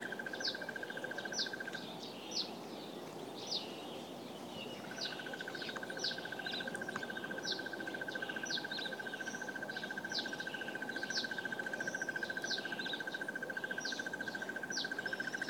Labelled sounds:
Crested Barbet (Trachyphonus vaillantii)
- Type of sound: call
- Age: adult
- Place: Fleurdal, Bloemfontein, Free State, South Africa
- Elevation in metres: 1400
- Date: 2022-09-23 11:30